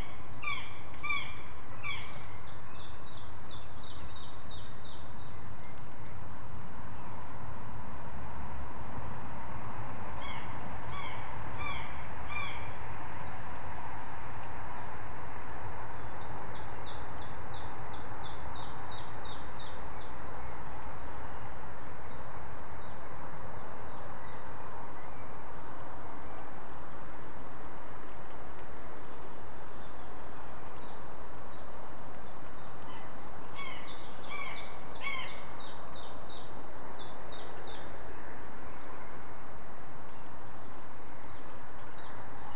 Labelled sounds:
Common Buzzard (Buteo buteo)